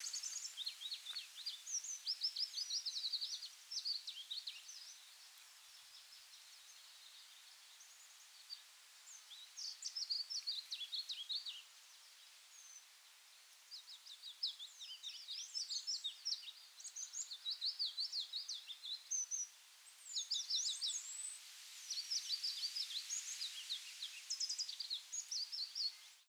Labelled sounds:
Pallas's Leaf Warbler (Phylloscopus proregulus)
- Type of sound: song
- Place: Beijing, Peking University Campus, China
- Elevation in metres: 50
- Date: 2021-05-01 11:16